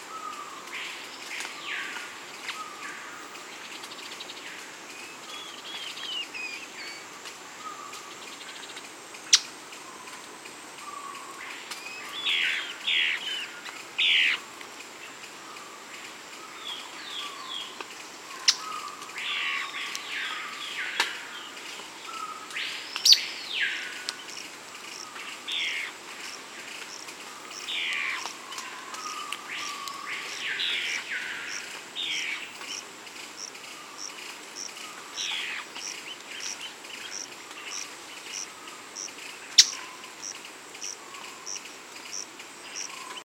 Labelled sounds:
Bare-eyed Antbird (Rhegmatorhina gymnops)
- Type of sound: call
- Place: Floresta Nacional do Tapajós, km67, Brazil
- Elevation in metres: 90
- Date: 2000-11-25 09:59
- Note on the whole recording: terra firme forest